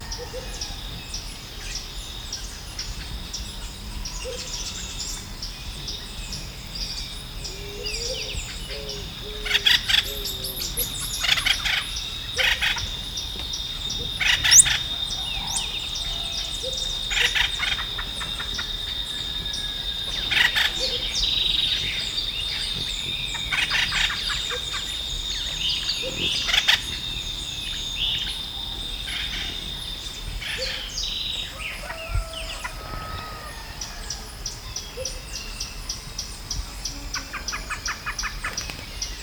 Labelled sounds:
Acorn Woodpecker (Melanerpes formicivorus)
- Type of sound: song
- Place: Hotel Tinamú Birding Nature Reserve, Colombia
- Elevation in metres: 1248
- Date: 2015-01-15 06:14